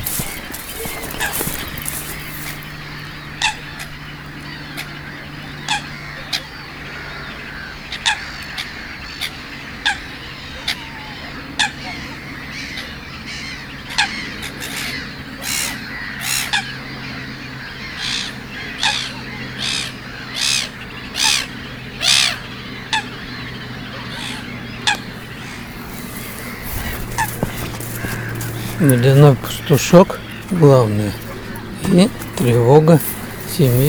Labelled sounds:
Eurasian Coot (Fulica atra)